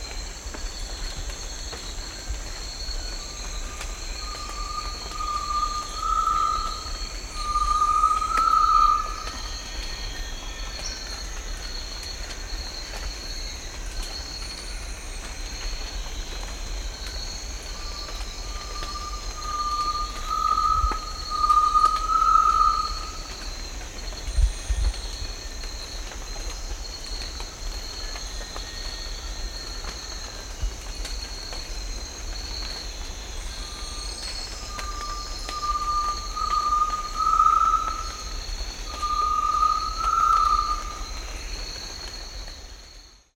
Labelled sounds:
Great Tinamou (Tinamus major)
- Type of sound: song